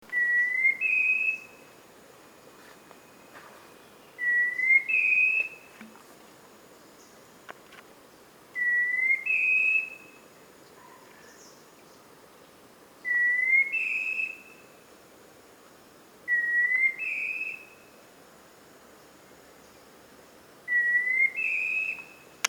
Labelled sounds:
Marbled Wren-Babbler (Turdinus marmoratus)
- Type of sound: song
- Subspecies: grandior
- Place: Fraser's Hill, Pahang, Malaysia
- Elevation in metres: 1200
- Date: 2017-02-16 11:30
- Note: No modification. Bird on/near ground in a ravine